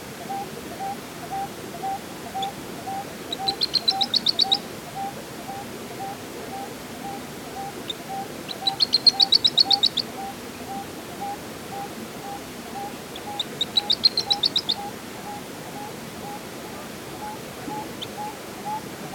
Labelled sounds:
Scale-throated Earthcreeper (Upucerthia dumetaria)
- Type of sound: song